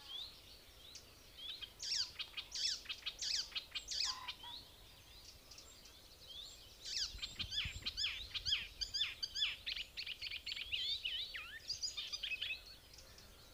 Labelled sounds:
Icterine Warbler (Hippolais icterina)
- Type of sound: song